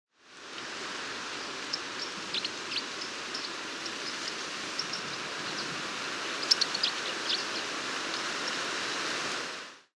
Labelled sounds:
Southern Hyliota (Hyliota australis)
- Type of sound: call
- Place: Mutinondo Wilderness area, Northern Province, Zambia
- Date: 2016-09-12 09:00